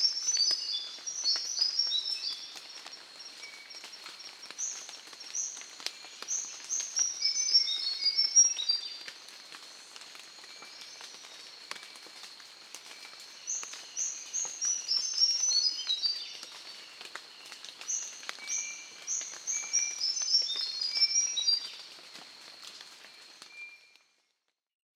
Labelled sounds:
Rufous Fantail (Rhipidura rufifrons)
- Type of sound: song